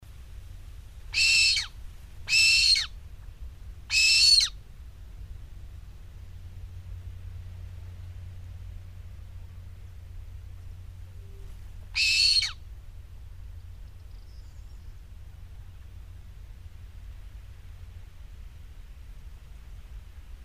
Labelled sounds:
Montagu's Harrier (Circus pygargus)
- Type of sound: call
- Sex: female
- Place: Sierra Norte de Sevilla (near Gerena), Sevilla, Andalucía, Spain
- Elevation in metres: 60
- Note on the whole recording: cortejo de una pareja de la especie en un cultivo de cereal. Día con mucho viento